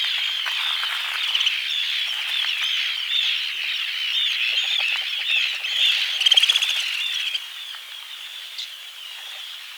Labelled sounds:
Snow Bunting (Plectrophenax nivalis)
- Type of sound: alarm call, call, flight call
- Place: Eastern Region, Iceland
- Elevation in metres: 10
- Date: 2018-08-09 19:00